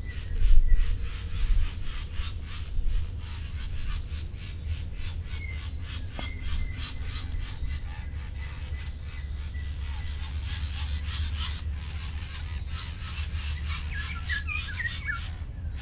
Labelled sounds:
Red-throated Ant Tanager (Habia fuscicauda)